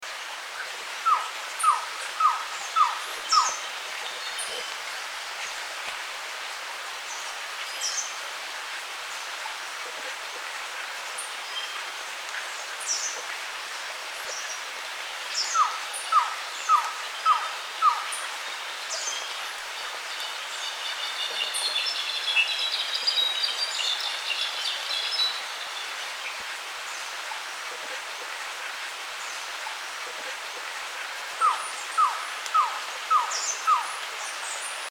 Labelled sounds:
Mountain Trogon (Trogon mexicanus)
- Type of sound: song
- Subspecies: clarus
- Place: Oaxaca:Carretera 175/Puerto Angel-Oaxaca--Km158, Mexico
- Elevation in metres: 2300
- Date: 2015-03-28 06:57